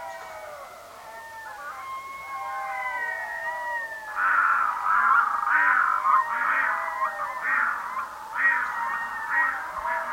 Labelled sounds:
Red-throated Loon (Gavia stellata)